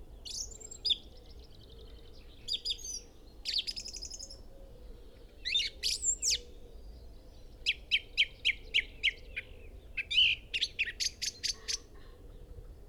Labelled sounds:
Song Thrush (Turdus philomelos)
- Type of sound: song